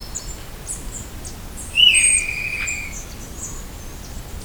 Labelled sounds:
Olive-backed Woodcreeper (Xiphorhynchus triangularis)
- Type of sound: song
- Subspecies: triangularis
- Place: Cabañas San Isidro, Cosanga, Napo, Ecuador
- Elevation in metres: 2000
- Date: 2011-10-25 11:00